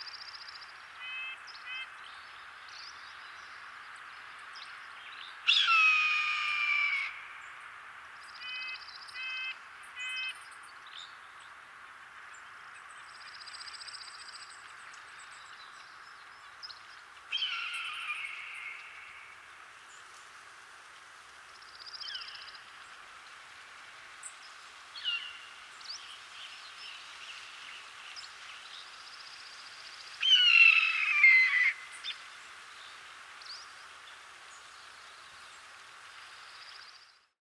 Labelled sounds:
Red-tailed Hawk (Buteo jamaicensis)
- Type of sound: call